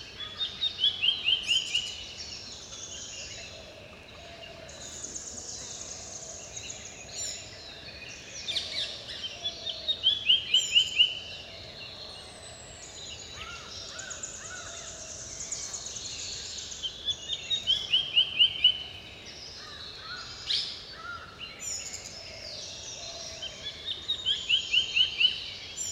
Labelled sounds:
Black-headed Cuckooshrike (Lalage melanoptera)